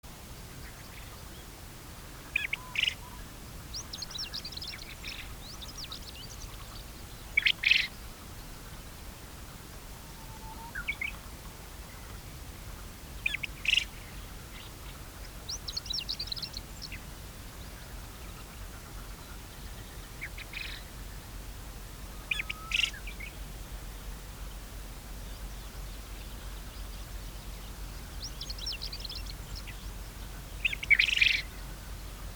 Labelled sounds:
Japanese Quail (Coturnix japonica)
- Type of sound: song
- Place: Khasanskiy rayon, Primorskiy kray, Russian Federation
- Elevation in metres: 130
- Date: 2015-05-07 07:00